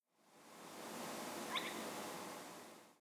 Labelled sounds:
Spotted Crake (Porzana porzana)
- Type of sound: nocturnal flight call
- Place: Cordes-sur-Ciel, Tarn, Occitanie, France
- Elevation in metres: 280
- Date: 2020-03-15 05:15